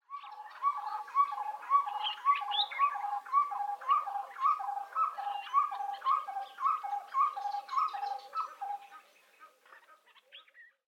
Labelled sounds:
Black-collared Barbet (Lybius torquatus)
- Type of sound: duet
- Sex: female, male
- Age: adult
- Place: City of Matlosana (near Klerksdorp), Southern DC, North West, South Africa
- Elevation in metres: 1400
- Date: 2022-03-25 05:30
- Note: Birds calling from top of thorn tree